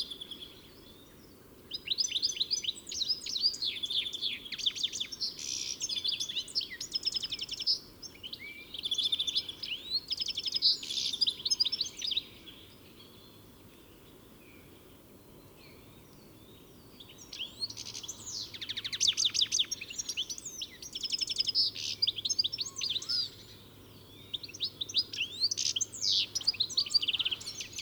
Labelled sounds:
European Goldfinch (Carduelis carduelis)
- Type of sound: song